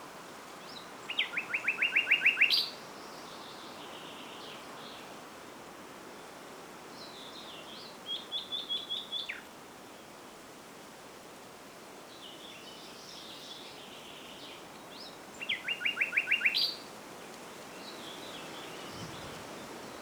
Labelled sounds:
Common Nightingale (Luscinia megarhynchos)
- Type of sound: song